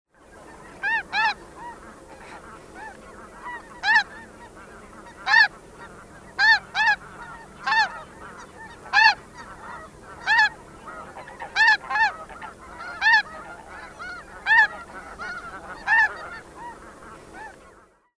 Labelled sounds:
Snow Goose (Anser caerulescens)
- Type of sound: flight call
- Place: Vendel Road, Salton Sea NWR, Brawley, Imperial County, California, United States
- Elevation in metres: -70
- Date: 2017-12-30 14:32
- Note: flight nearby